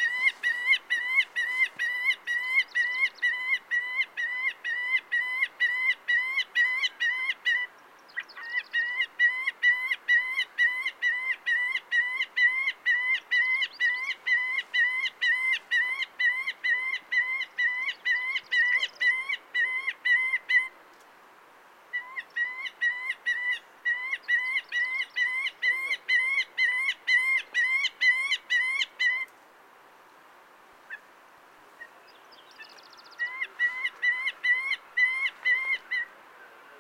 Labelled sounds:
Tibetan Babax (Pterorhinus koslowi)